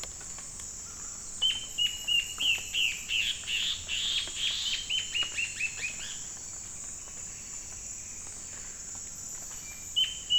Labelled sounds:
Peruvian Warbling Antbird (Hypocnemis peruviana)
- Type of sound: song